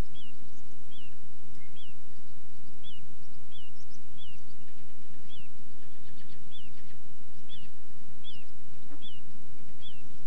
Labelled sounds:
Little Ringed Plover (Charadrius dubius)
- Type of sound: call